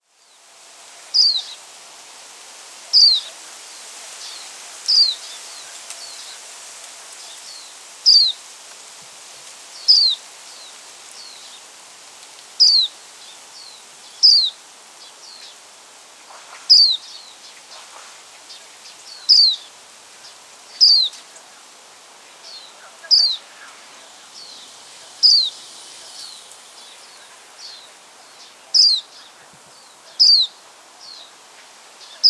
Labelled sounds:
Chestnut-flanked White-eye (Zosterops erythropleurus)
- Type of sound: call
- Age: adult
- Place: 大宁水库及其东部永定河废弃河道, Beijing, China
- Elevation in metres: 60
- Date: 2022-09-18 06:53
- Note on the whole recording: calling from a tree